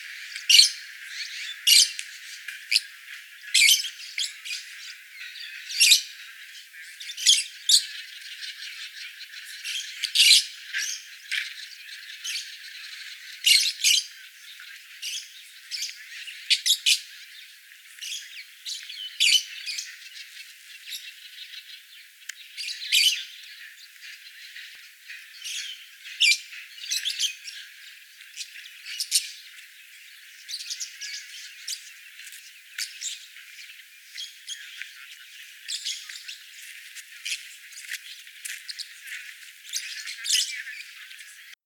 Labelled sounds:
Yellow-collared Lovebird (Agapornis personatus)
- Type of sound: call
- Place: Babati, Manyara Region, Tanzania
- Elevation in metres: 1000
- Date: 2018-06-13 15:00